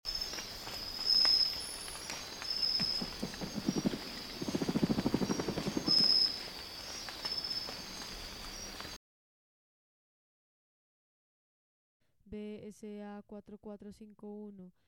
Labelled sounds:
Blue-throated Piping Guan (Pipile cumanensis)
- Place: PNN Chiribiquete, mesay Alto, Colombia
- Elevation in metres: 350
- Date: 2000-01-01